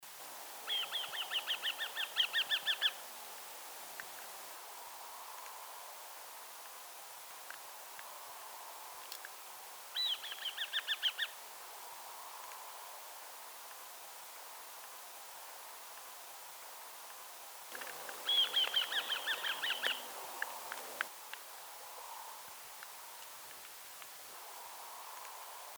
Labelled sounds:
Northern Harrier (Circus hudsonius)
- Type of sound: flight call
- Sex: male
- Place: Buenos Aires Wildlife Refuge, Arivaca, Pima County, Arizona, United States
- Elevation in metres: 1100
- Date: 2018-01-17 11:01